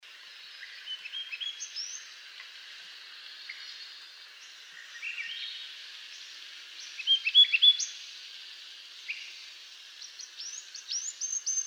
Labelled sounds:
Ruby-crowned Kinglet (Corthylio calendula)
- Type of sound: song
- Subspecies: calendula
- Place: Heather-Dina Provincial Park, near Mackenzie, British Columbia, Canada
- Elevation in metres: 700
- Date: 2014-06-21 05:09